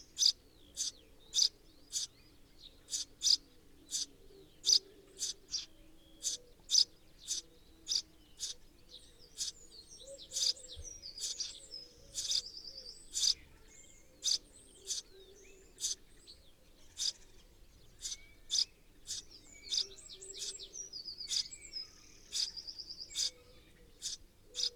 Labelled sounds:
Eurasian Tree Sparrow (Passer montanus)
- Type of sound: call